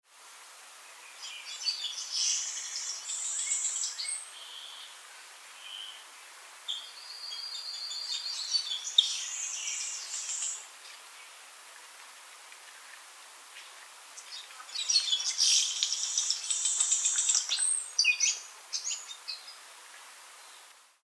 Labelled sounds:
Vieillot's Black Weaver (Ploceus nigerrimus)
- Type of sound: call, song
- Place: Budongo Forest, Uganda
- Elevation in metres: 1100
- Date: 2015-03-13 12:42